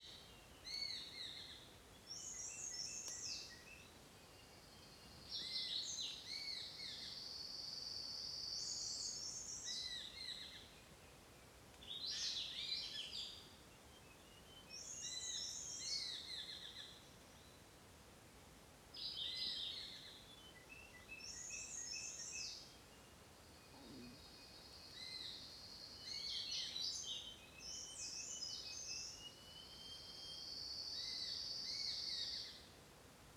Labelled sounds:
Besra (Accipiter virgatus)
- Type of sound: call
- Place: Dashiba, Longcanggou, Ya'an, Sichuan, China
- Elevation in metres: 1500
- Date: 2022-06-10 9:35